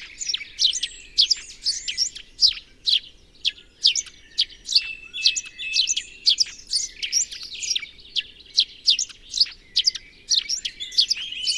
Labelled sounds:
Eurasian Tree Sparrow (Passer montanus)
- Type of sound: call